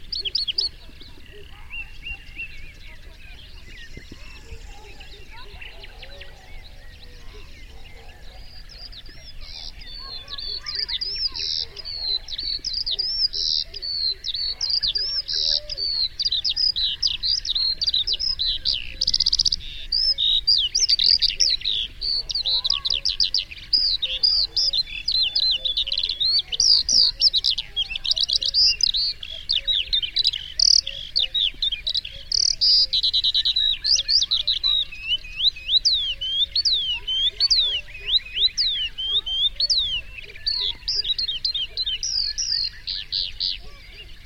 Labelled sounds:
Eurasian Skylark (Alauda arvensis)
- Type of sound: song